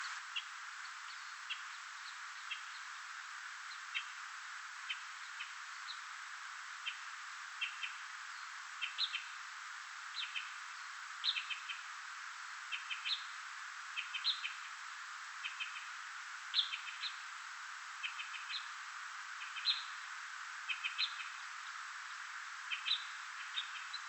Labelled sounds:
Red Crossbill (Loxia curvirostra)
- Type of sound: call, flight call
- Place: Siebentischwald, Augsburg, Bavarian Swabia, Bavaria(katta 1), Germany
- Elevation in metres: 500
- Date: 2016-02-11 08:00